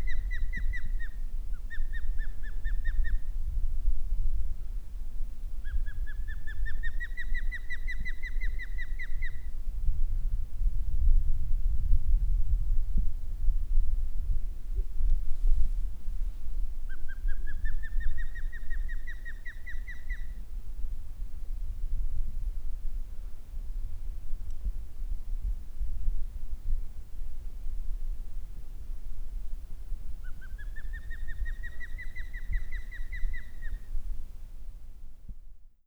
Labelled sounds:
Western Osprey (Pandion haliaetus)
- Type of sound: call